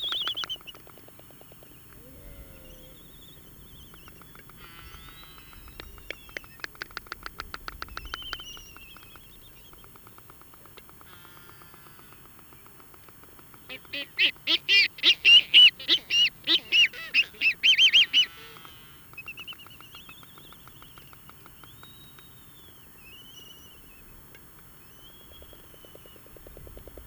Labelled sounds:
Black-footed Albatross (Phoebastria nigripes)
- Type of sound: call